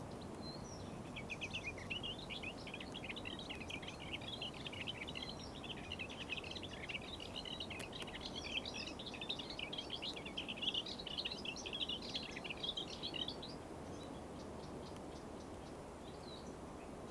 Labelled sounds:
Booted Warbler (Iduna caligata)
- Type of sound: song
- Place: Kolka, Kolkas pagasts, Dundaga Municipality, Latvia
- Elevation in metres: 10
- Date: 2019-05-21 15:50